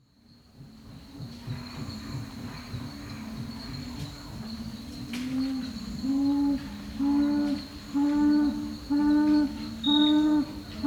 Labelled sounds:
Papuan Frogmouth (Podargus papuensis)
- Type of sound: song
- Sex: female
- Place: Coen River, Oyala Thumotang National Park, Queensland, Australia
- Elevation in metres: 80
- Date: 2018-08-31 04:30